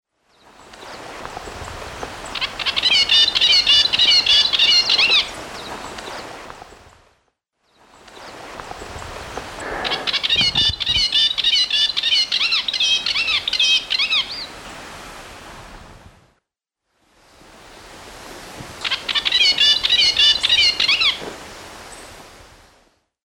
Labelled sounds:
Scarlet-bellied Mountain Tanager (Anisognathus igniventris)
- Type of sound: song
- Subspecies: erythrotus
- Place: Pichincha: Yanacocha, Volcán Pichincha, Ecuador
- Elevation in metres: 3500
- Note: Moore et al. 2013: Bird Sounds of Ecuador DVD First song natural, rest after playback